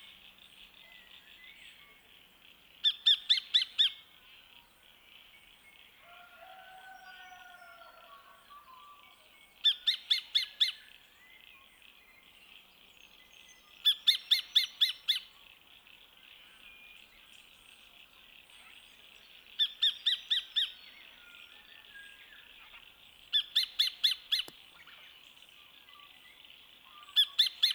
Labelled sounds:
Sacred Kingfisher (Todiramphus sanctus)
- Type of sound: song